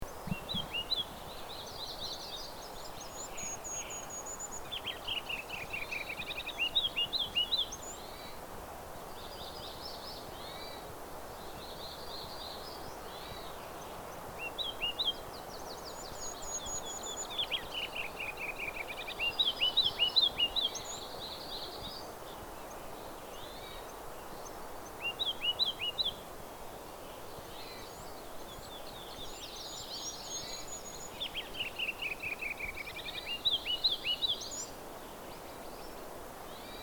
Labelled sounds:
Ruby-crowned Kinglet (Corthylio calendula)
- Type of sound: song
- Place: Balsam Glade, Cibola NF, Bernalillo County, New Mexico, United States
- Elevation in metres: 2600
- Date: 2017-05-28 12:50
- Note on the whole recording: No modification on recording except trimmed at the end. Bird was in mixed conifers--White Fir, Douglas fir, and Ponderosa. Sounds came from middle to higher in trees. Sunny cool day, breezy